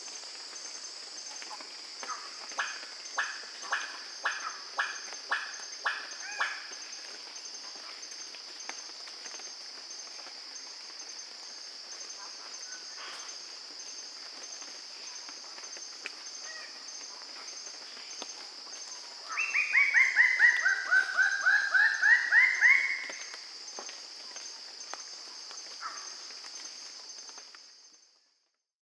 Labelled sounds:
Lesser Bird-of-paradise (Paradisaea minor)
- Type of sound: song